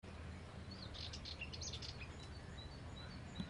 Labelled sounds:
Sardinian Warbler (Curruca melanocephala)
- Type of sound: song
- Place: Ras el Matn (near رأس المتن), بعبدا, محافظة جبل لبنان, Lebanon
- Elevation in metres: 900
- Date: 2019-04-06 06:30
- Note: Somewhere nearby Ras-el matn